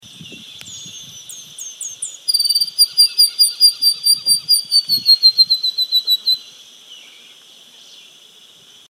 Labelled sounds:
Chestnut-capped Blackbird (Chrysomus ruficapillus)
- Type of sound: call, song
- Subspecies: ruficapillus
- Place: Lagunillas, Cordillera, Santa Cruz Department, Bolivia
- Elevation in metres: 900
- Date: 2018-12-13 08:00